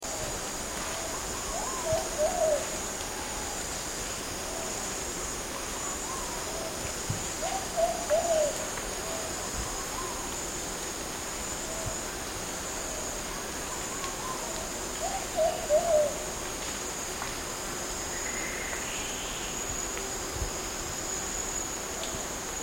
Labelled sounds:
Plumbeous Pigeon (Patagioenas plumbea)
- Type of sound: call
- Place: Cerro Pirre trail, Darien Province, Panama
- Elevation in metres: 1000
- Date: 2009-06-24 11:00
- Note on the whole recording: At the contact zone with Ruddy Pigeon